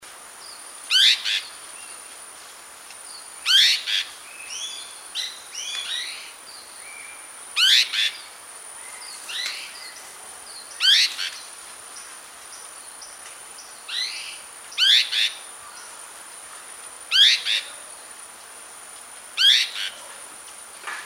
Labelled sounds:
Lesser Kiskadee (Philohydor lictor)
- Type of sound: call
- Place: Cristalino Jungle Lodge, MT, Brazil
- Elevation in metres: 260
- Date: 1997-09-05 12:32
- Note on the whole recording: open area near river